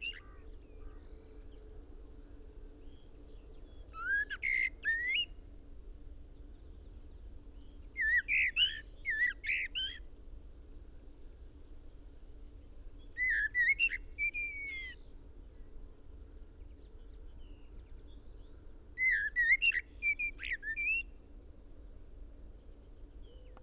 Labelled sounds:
Common Blackbird (Turdus merula)
- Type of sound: song